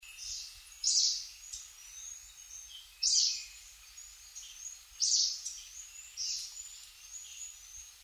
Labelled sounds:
Greenish Warbler (Phylloscopus trochiloides)
- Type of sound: call
- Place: krishnapur Trail, North Goa, Goa, India
- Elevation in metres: 170
- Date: 2017-01-26 09:30